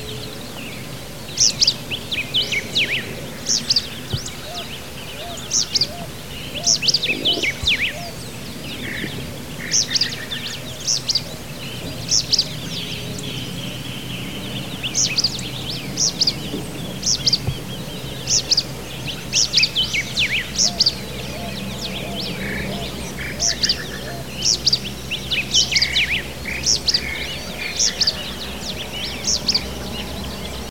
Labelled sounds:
Pale-breasted Spinetail (Synallaxis albescens)
- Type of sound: song